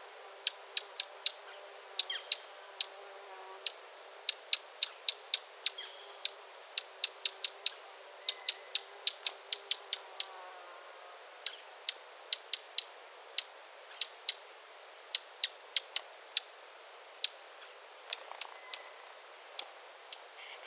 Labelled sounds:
Verdin (Auriparus flaviceps)
- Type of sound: call